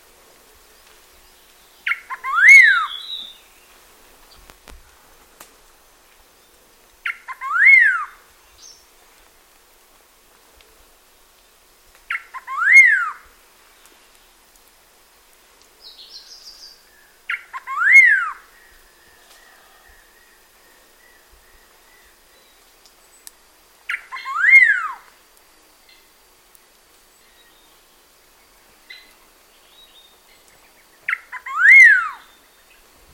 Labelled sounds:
Great Parrotbill (Conostoma aemodium)
- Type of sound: song
- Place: Foping Nature Reserve, Qinling Mountains, Shaanxi, China
- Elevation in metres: 1600
- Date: 2015-05-26 10:30